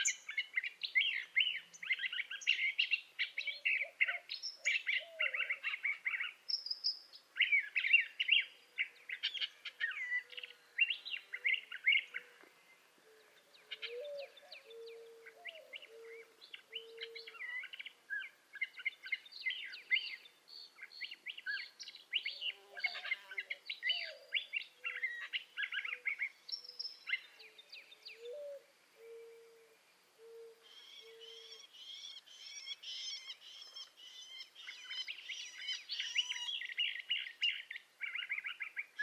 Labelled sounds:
Curve-billed Thrasher (Toxostoma curvirostre)
- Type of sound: song